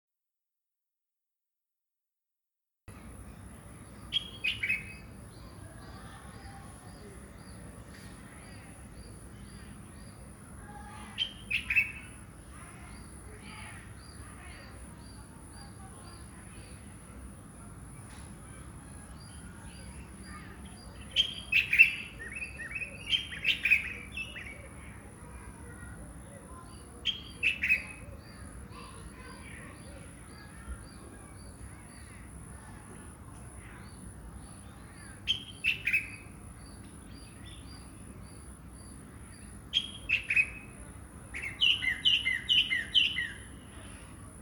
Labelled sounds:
Common Bulbul (Pycnonotus barbatus)
- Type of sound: song
- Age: adult
- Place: Abidjan, Abidjan, District Autonome d'Abidjan, Ivory Coast
- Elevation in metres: 50
- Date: 2020-04-10 16:30
- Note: En ville, perché sur une clôture. Peu farouche